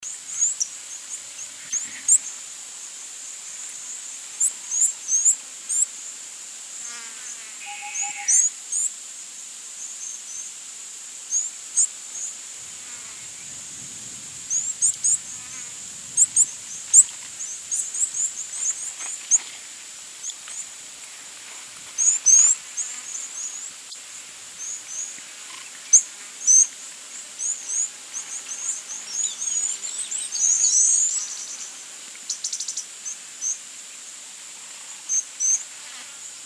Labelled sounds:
Red-cheeked Cordon-bleu (Uraeginthus bengalus)
- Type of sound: call
- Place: Crater Lake area, Nakuru County, Kenya
- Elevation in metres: 1900
- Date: 2018-11-29 14:10